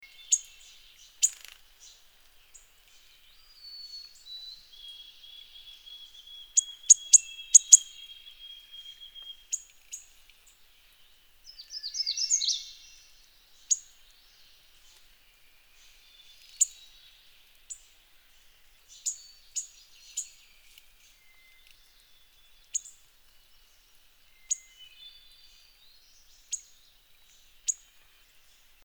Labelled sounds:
Nashville Warbler (Leiothlypis ruficapilla)
- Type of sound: call
- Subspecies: ruficapilla
- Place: Moscovic Road, Aroostook Co., Maine, United States
- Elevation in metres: 230
- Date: 2011-05-29 09:35